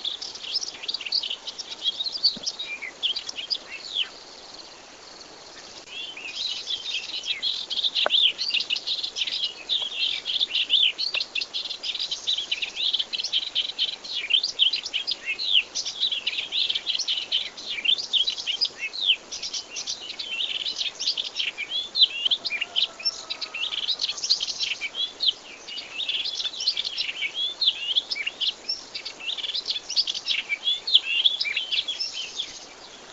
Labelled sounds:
Melodious Warbler (Hippolais polyglotta)
- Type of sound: song